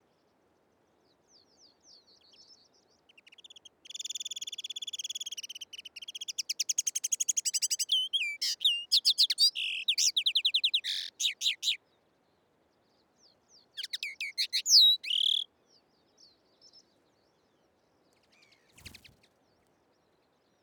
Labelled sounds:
Common Linnet (Linaria cannabina)
- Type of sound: song
- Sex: male
- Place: East Chevington, Northumberland, England, United Kingdom
- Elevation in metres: 0
- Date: 2006-07-02 06:00
- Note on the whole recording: male coming & going from song perch with female as she builds nest in bush below perch; very close, mic placed 20cm from bird; unprocessed, natural intervals